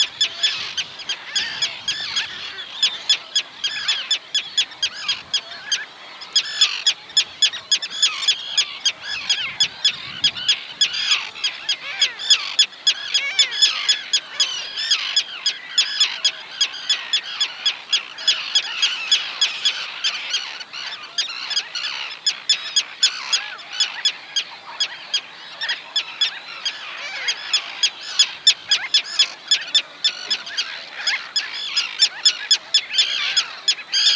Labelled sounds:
Common Tern (Sterna hirundo)